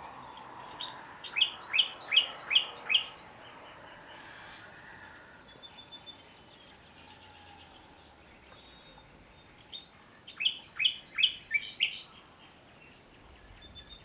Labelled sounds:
Common Nightingale (Luscinia megarhynchos)
- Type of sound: song